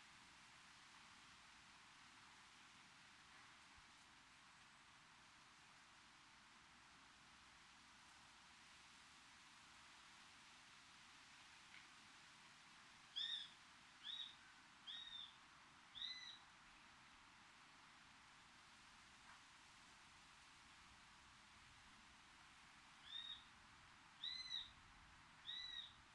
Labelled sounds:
Eurasian Sparrowhawk (Accipiter nisus)
- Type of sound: begging call